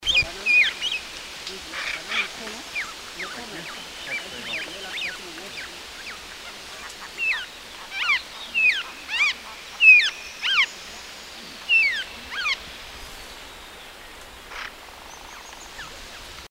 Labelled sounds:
Greater Vasa Parrot (Coracopsis vasa)
- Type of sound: flight call, song
- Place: Mantadia National Park, Moramanga, Toamasina, Madagascar
- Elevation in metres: 950
- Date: 2013-11-06 11:00